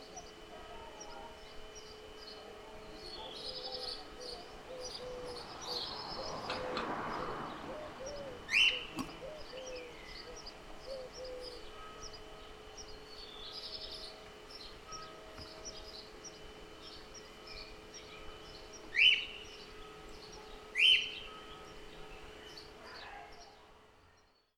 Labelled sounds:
Cockatiel (Nymphicus hollandicus)
- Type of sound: call